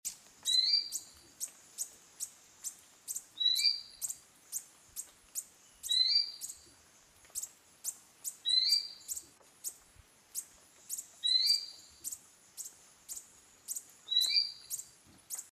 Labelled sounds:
Rufous Spinetail (Synallaxis unirufa)
- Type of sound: song
- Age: adult
- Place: Old road to Mindo, Pichincha, Ecuador
- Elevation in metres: 2200
- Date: 2020-04-01 09:30